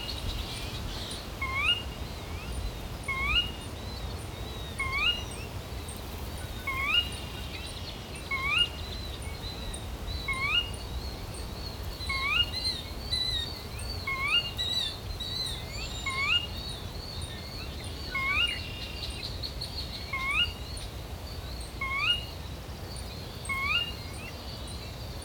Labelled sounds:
Sora (Porzana carolina)
- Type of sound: song